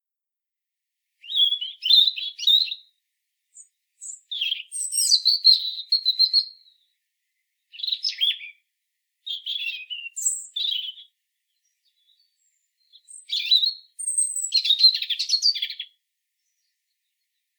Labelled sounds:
European Robin (Erithacus rubecula)
- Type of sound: song
- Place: Den Burg, Texel, Noord-Holland, Netherlands
- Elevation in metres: 10
- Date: 2015-10-03 12:49